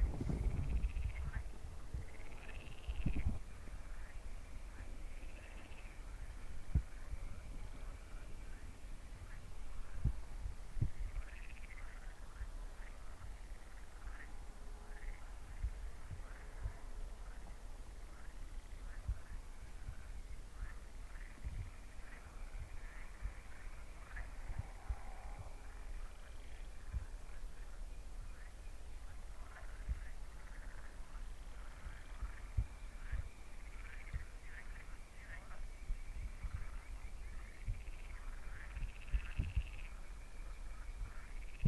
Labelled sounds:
Baillon's Crake (Zapornia pusilla)